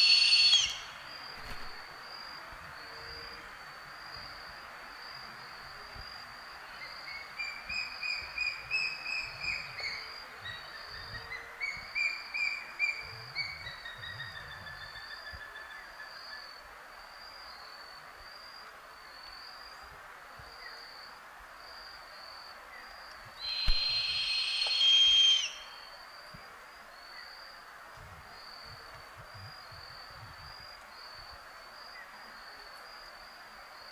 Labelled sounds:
Great Black Hawk (Buteogallus urubitinga)
- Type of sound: call